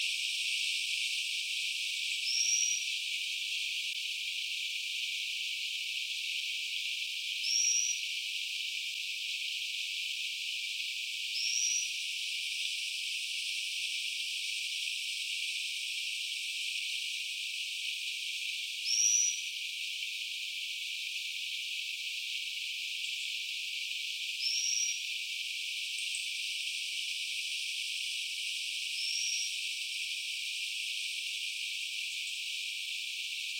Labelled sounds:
Bornean Whistling Thrush (Myophonus borneensis)
- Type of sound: call
- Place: Sabah, Mt. Kinabalu, lower parts of the park around Park HQ, Malaysia